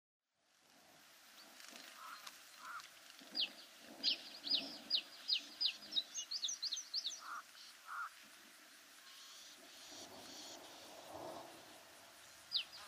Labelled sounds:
Malachite Sunbird (Nectarinia famosa)
- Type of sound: song
- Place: Dullstroom area, Mpumalanga, South Africa
- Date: 2013-02-14 16:00